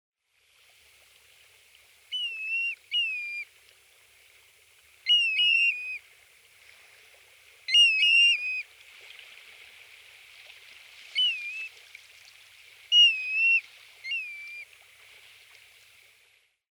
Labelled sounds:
Grey Plover (Pluvialis squatarola)
- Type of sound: flight call
- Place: Salton Sea rock wall, Calipatria, Imperial Co, California, United States
- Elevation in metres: -70
- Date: 2012-03-12 12:59